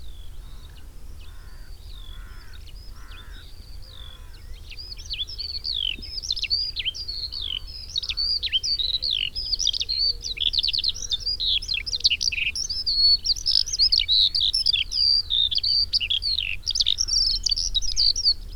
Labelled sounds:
Eurasian Skylark (Alauda arvensis)